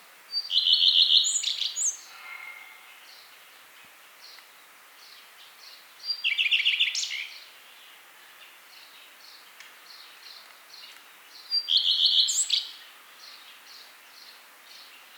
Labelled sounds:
Common Redstart (Phoenicurus phoenicurus)
- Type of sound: song